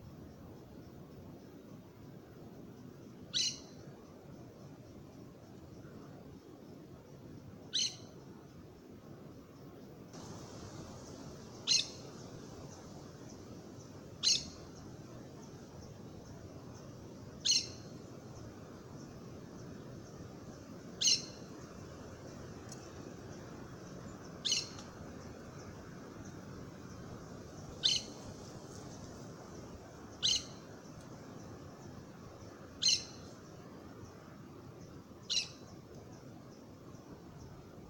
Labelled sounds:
Orange-chinned Parakeet (Brotogeris jugularis)
- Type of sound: call